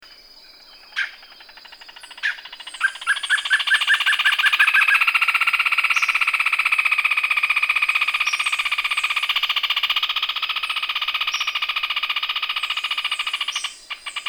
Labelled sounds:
Bamboo Foliage-gleaner (Anabazenops dorsalis)
- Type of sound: call, song
- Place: Miazi, Zamora-Chinchipe, Ecuador
- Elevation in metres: 940
- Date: 2011-08-15 07:10
- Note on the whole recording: calls and song from a pair of birds in response to playback